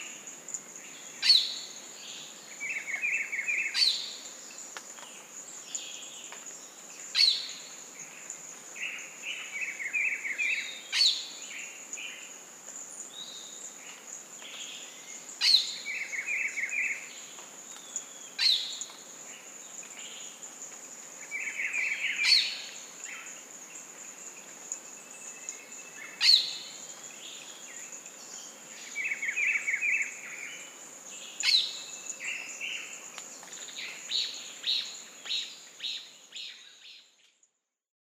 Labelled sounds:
Plain Parakeet (Brotogeris tirica)
- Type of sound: call